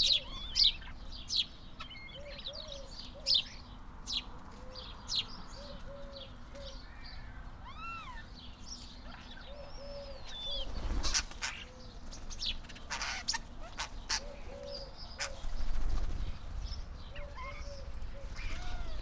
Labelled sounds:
Common Starling (Sturnus vulgaris)